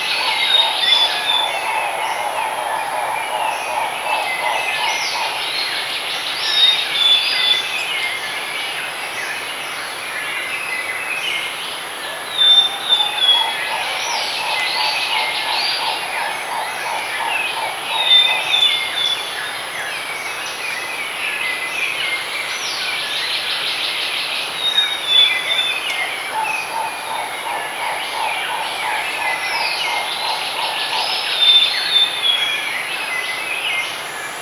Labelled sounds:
Swynnerton's Robin (Swynnertonia swynnertoni)
- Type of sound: song